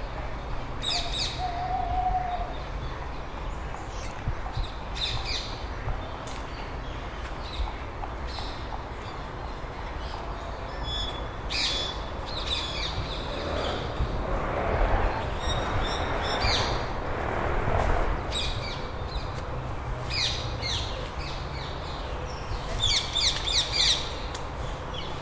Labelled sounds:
Rose-ringed Parakeet (Psittacula krameri)
- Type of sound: call